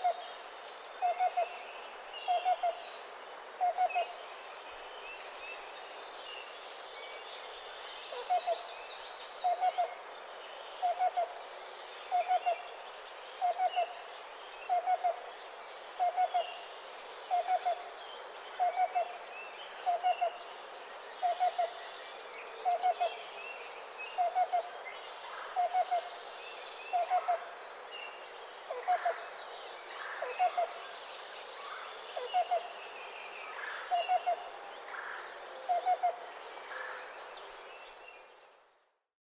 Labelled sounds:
Black-billed Cuckoo (Coccyzus erythropthalmus)
- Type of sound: song